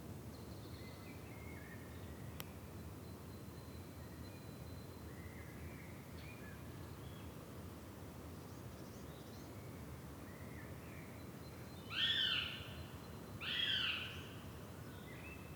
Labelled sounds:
Northern Goshawk (Accipiter gentilis)